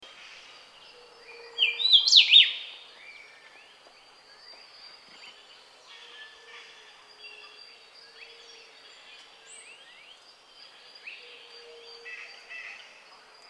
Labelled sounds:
Happy Wren (Pheugopedius felix)
- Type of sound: song
- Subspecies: pallidus
- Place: La Bajada, San Blas, Nayarit, Mexico
- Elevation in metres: 280
- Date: 2015-04-08 08:59